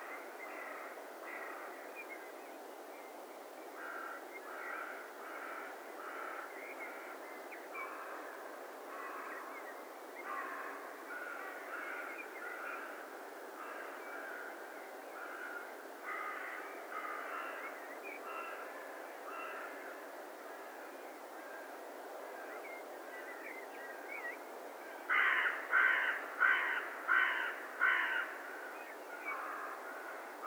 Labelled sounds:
Carrion Crow (Corvus corone)
- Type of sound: call